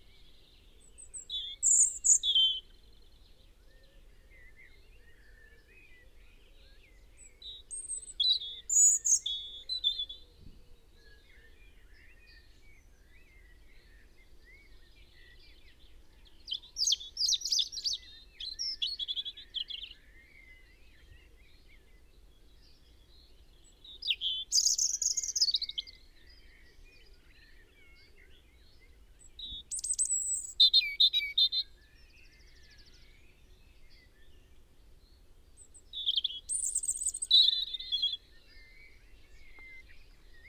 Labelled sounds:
European Robin (Erithacus rubecula)
- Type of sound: song